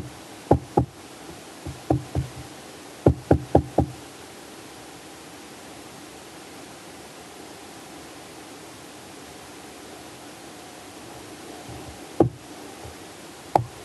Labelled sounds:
Black Woodpecker (Dryocopus martius)
- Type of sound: drumming